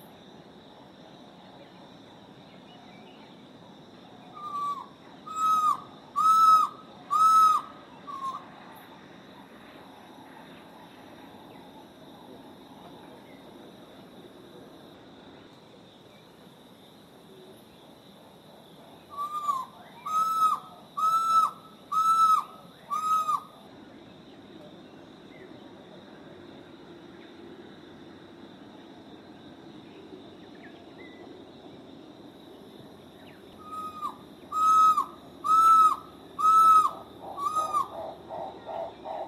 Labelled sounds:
African Barred Owlet (Glaucidium capense)
- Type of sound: call
- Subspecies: capense
- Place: Port Alfred, Western District, Eastern Cape, South Africa
- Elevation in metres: 260
- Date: 2016-10-29 18:30